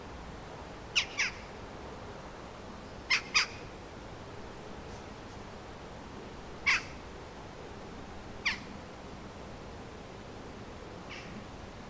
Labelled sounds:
Western Jackdaw (Coloeus monedula)
- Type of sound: call
- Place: Great Britain (near Hemel Hempstead), Hertfordshire, England, United Kingdom
- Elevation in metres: 100
- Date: 2020-08-03 05:40
- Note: Recorded on a Tascam DR-05x Recorder